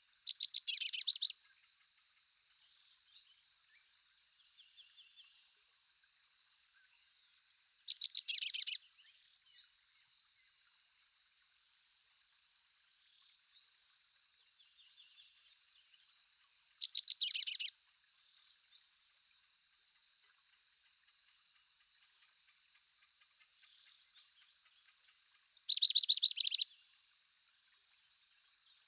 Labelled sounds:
Oaxaca Sparrow (Aimophila notosticta)
- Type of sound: song